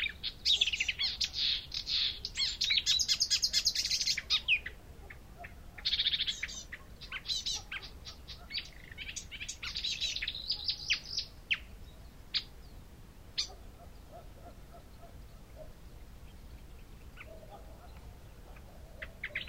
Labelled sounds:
Marsh Warbler (Acrocephalus palustris)
- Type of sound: song